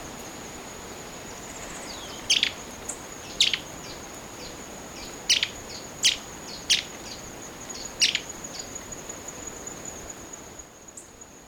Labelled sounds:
Tawny-crowned Pygmy Tyrant (Euscarthmus meloryphus)
- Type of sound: song
- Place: Pilcomayo, Formosa, Argentina
- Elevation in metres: 80
- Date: 2018-04-19 14:30
- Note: Zona de Acampe Estero Poí